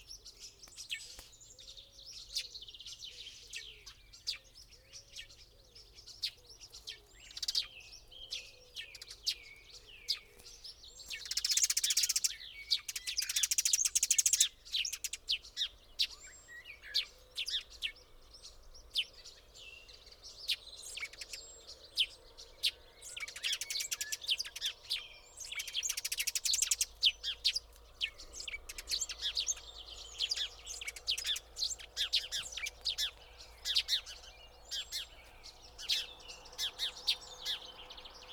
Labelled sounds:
House Sparrow (Passer domesticus)
- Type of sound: call